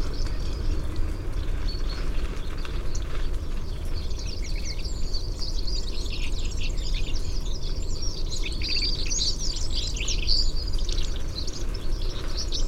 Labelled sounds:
Corn Bunting (Emberiza calandra)